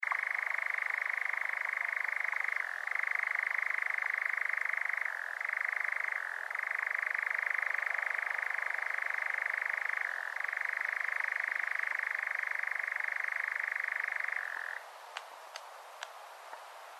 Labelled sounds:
European Nightjar (Caprimulgus europaeus)
- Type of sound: song
- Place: Carneville, Manche, Normandie, France
- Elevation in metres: 140
- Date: 2019-06-04 22:00
- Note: Song and wing beat at the end